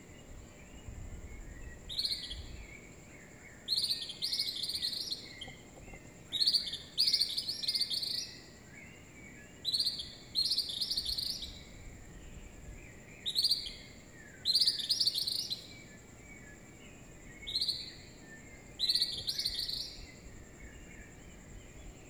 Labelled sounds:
Tropical Kingbird (Tyrannus melancholicus)
- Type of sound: song